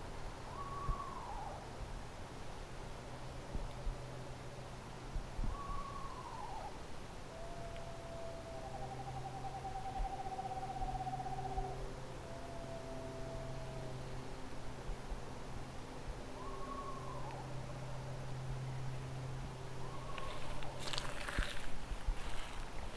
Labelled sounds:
Eastern Screech Owl (Megascops asio)
- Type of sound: song